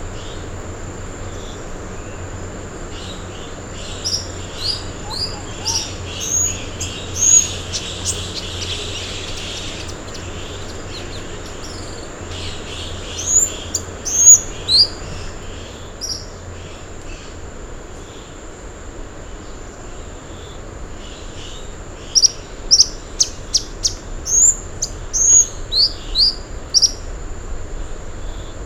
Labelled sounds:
Scaly-breasted Hummingbird (Phaeochroa cuvierii)
- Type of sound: song